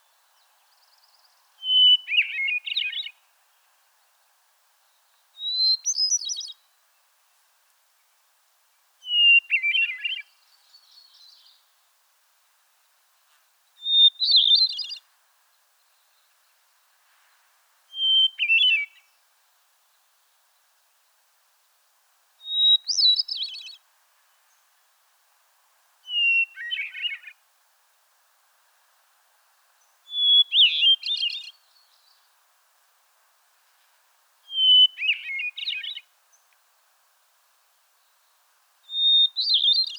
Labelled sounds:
Hermit Thrush (Catharus guttatus)
- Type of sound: song